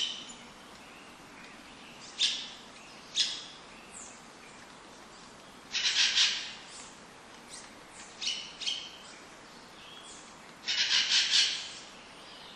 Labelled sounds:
Scaly-headed Parrot (Pionus maximiliani)